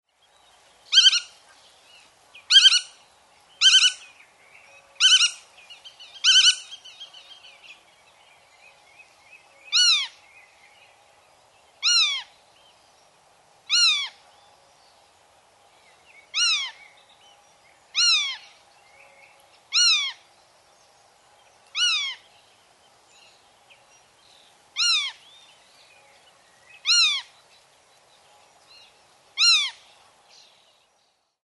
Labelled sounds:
Black-tailed Godwit (Limosa limosa)
- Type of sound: call
- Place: Horstlaan, Oranjepolder, Voorschoten, ZH, Netherlands
- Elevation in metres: 0
- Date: 2012-05-28 08:00
- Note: Sitting on a fence. XC170180 is a long version. [52.114, 4.421]